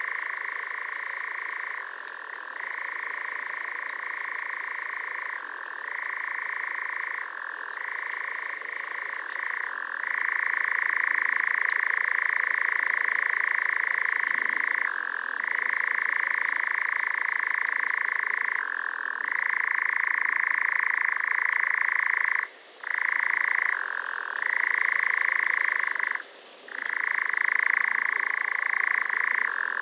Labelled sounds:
European Nightjar (Caprimulgus europaeus)
- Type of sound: song